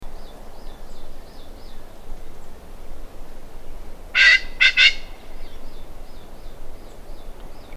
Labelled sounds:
Lady Amherst's Pheasant (Chrysolophus amherstiae)
- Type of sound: call
- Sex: male
- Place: Hills west of Shuhe, near Lijiang, Yunnan, China
- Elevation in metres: 2500
- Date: 2012-06-08 08:10
- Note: Single call, but good quality. Probably the same bird as on XC111132. In fairly dense understorey patches in pine forest